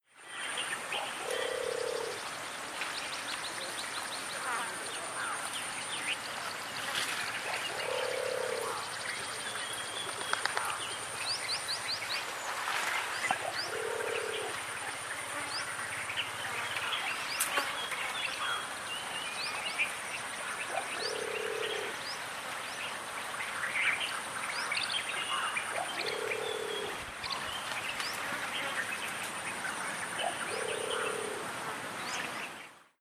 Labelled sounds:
Green Imperial Pigeon (Ducula aenea)
- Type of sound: call
- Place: Chinnar; Idukki, Kerala, India
- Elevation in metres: 500
- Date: 2015-10-22 16:00
- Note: two birds on ground engaged in courtship